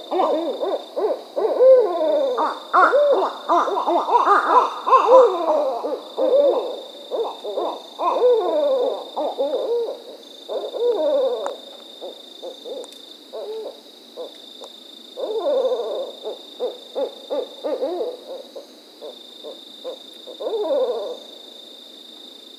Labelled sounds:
Barred Owl (Strix varia)